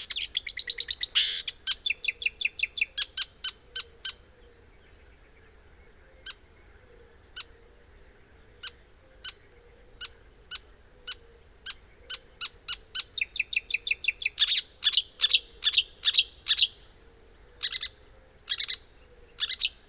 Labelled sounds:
Marsh Warbler (Acrocephalus palustris)
- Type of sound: song